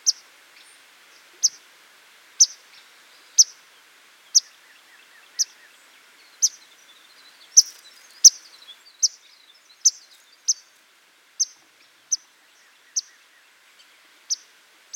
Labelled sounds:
Swamp Sparrow (Melospiza georgiana)
- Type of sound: call